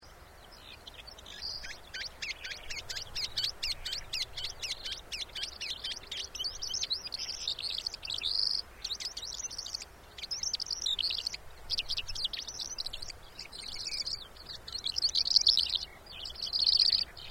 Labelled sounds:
Calandra Lark (Melanocorypha calandra)
- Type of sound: song
- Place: Alfés, el Segrià, Catalunya, Spain
- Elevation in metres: 220
- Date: 2022-04-29 12:30